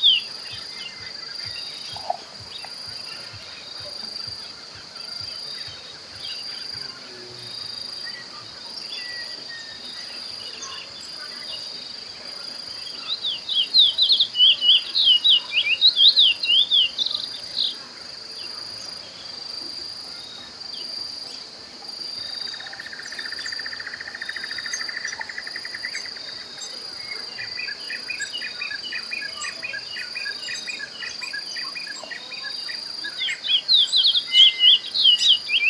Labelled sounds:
Chestnut-bellied Seed Finch (Sporophila angolensis)
- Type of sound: song